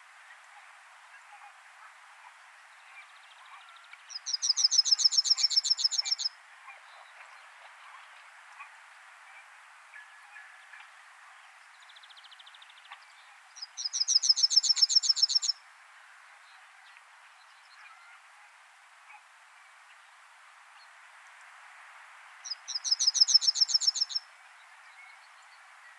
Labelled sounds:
Yellowhammer (Emberiza citrinella)
- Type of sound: song